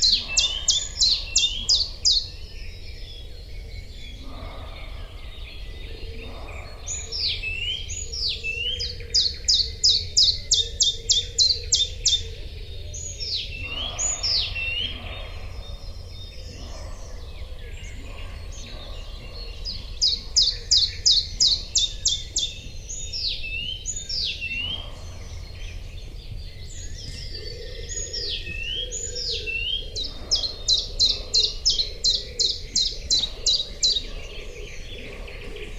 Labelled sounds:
Common Chiffchaff (Phylloscopus collybita)
- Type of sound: song